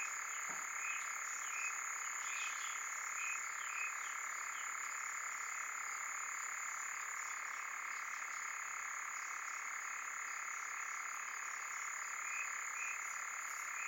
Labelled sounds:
Long-tailed Nightjar (Caprimulgus climacurus)
- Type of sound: song